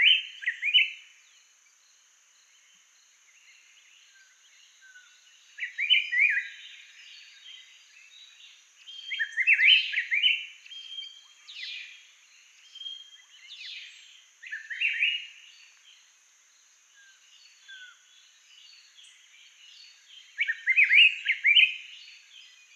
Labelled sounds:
Yellow Grosbeak (Pheucticus chrysopeplus)
- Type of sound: song